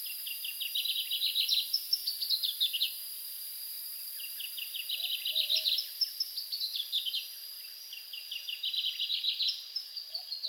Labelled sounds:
Two-banded Warbler (Myiothlypis bivittata)